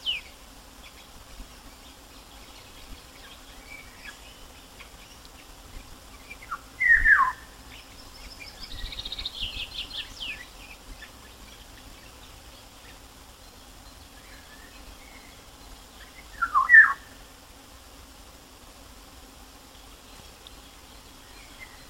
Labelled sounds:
Eurasian Golden Oriole (Oriolus oriolus)
- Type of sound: song